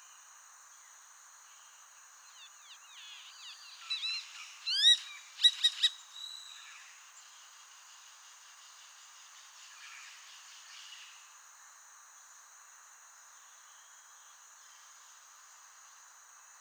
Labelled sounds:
Great-tailed Grackle (Quiscalus mexicanus)
- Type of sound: song
- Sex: male
- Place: UJAT Las Puertas, Centro, Tabasco, Mexico
- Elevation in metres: 10
- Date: 2023-11-15 7:11